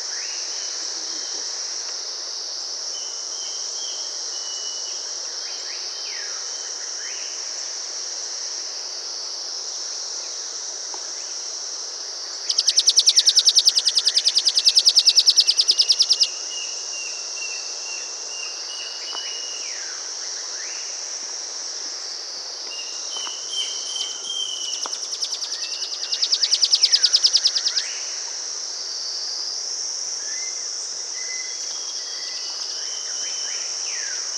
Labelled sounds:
Beautiful Nuthatch (Sitta formosa)
- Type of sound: song